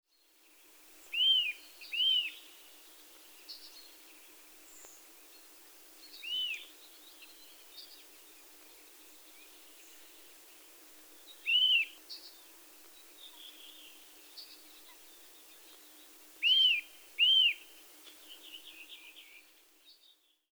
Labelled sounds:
Eurasian Nuthatch (Sitta europaea)
- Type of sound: song
- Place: Hornborgasjön, Västra Götalands län, Sweden
- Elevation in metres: 120
- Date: 1972-04-23 00:00